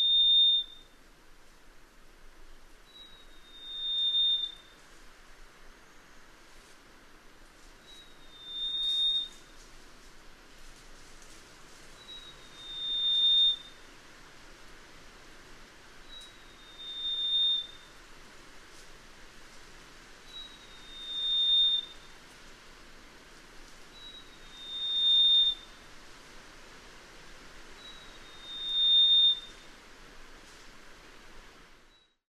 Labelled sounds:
Crossley's Vanga (Mystacornis crossleyi)
- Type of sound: song